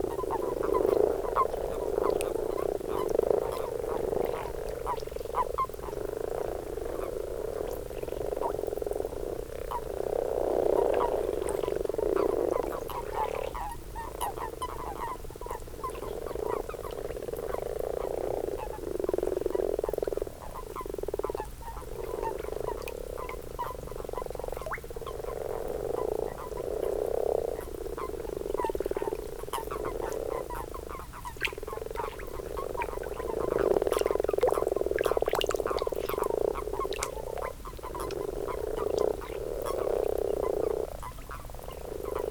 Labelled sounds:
Common Frog (Rana temporaria)
- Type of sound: advertisement call